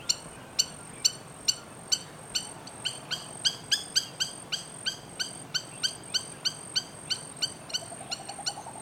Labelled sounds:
Spur-winged Lapwing (Vanellus spinosus)
- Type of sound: alarm call, call, flight call
- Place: Kataba1 (near Kafountine), Bignona, Ziguinchor Region, Senegal
- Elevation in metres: 0
- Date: 2023-12-12 10:00